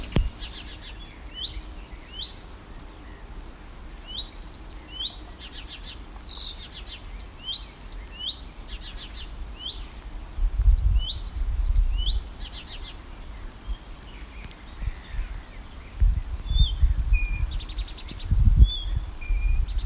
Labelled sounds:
Blyth's Reed Warbler (Acrocephalus dumetorum)
- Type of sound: song
- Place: Middleton Lakes RSPB, Staffordshire, England, United Kingdom
- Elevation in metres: 60
- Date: 2021-06-18 09:30
- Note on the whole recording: Vagrant bird singing on territory. First ever record of this species in Staffordshire